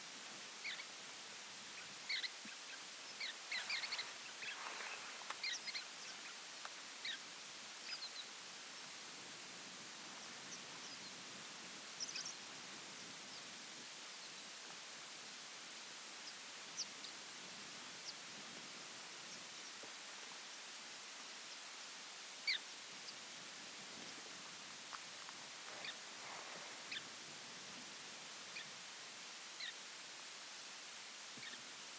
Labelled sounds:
Chestnut-collared Longspur (Calcarius ornatus)
- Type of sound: call, flight call
- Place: Lute Hart Tank, Coconino County, Arizona, United States
- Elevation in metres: 1800
- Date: 2014-11-21 11:45
- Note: At least two birds in flight, coming in to tank with Horned Lark flock